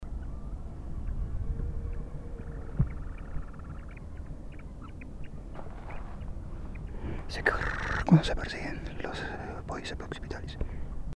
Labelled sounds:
Silvery Grebe (Podiceps occipitalis)
- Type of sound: song
- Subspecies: juninensis
- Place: Laguna de Huancar, Abra Pampa, Jujuy, Argentina
- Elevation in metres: 3500
- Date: 2012-02-12 15:00